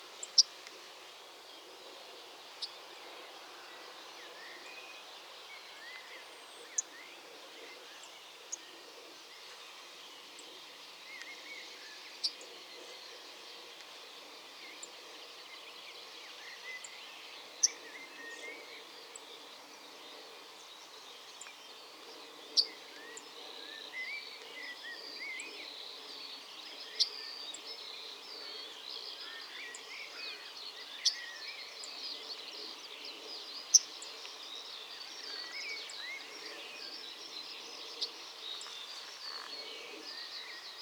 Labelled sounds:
Yellowhammer (Emberiza citrinella)
- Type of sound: buzz, call, tik
- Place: Villepreux, Yvelines, Île-de-France, France
- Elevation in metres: 80
- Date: 2020-03-17 07:00